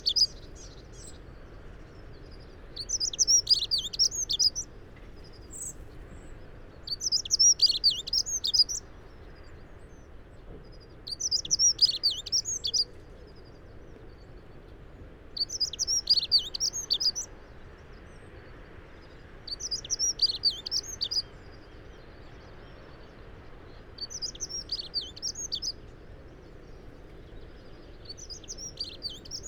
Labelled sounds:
Dunnock (Prunella modularis)
- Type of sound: song
- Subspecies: modularis
- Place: Ryedale District, (near Helperthorpe), North Yorkshire, England, United Kingdom
- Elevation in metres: 80
- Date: 2019-03-13 07:10